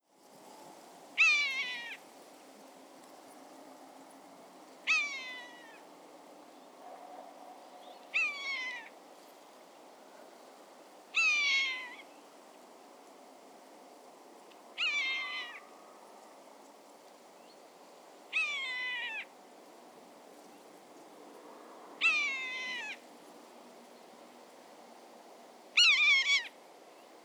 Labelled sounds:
Common Buzzard (Buteo buteo)
- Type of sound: flight call
- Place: Djäkneböle, Umeå, Västerbottens län, Sweden
- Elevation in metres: 40
- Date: 2018-08-23 12:30